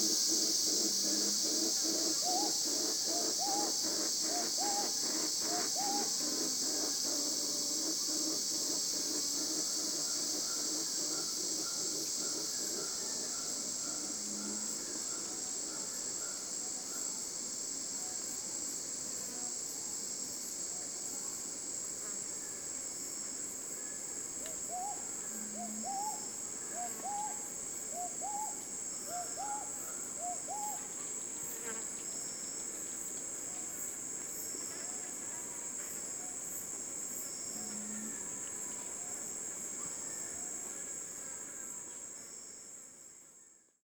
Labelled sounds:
Sultan's Cuckoo-Dove (Macropygia doreya)
- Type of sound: song